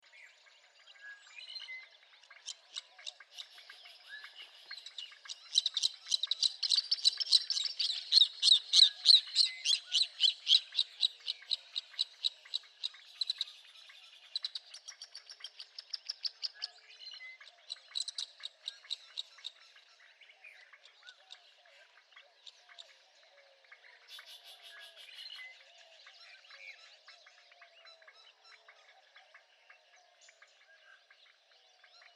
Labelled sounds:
Northern Jacana (Jacana spinosa)
- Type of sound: call
- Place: Los Hornos, Cajeme, Sonora, Mexico
- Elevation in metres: 50
- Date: 2019-04-30 05:59
- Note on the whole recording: I could only see a small part of the marshy pond; there were at least three birds on the pond, and there was some chasing in flight involving at least two birds; much of the vocalizing occurring in flight or with wings raised on the floating vegetation; perhaps some courtship, as two birds ended up silently next to each other, heads lowered close to the water level in parallel; J. s. gymnostoma of many authors